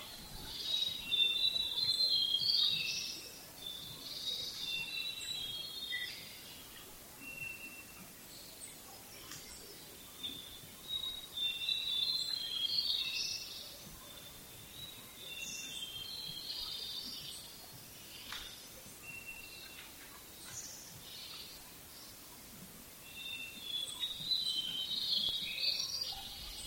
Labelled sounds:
Lesser Shortwing (Brachypteryx leucophris)
- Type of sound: song
- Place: Mount Kerinci, West Sumatra, Sumatra, Indonesia
- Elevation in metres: 2100
- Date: 2015-02-26 08:00